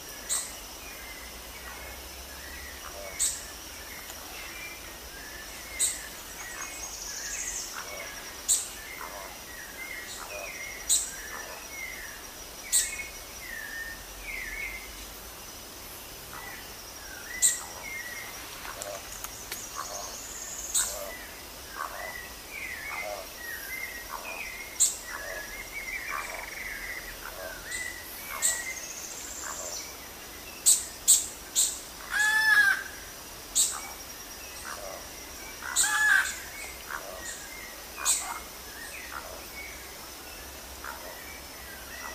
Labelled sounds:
Spot-billed Toucanet (Selenidera maculirostris)
- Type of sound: call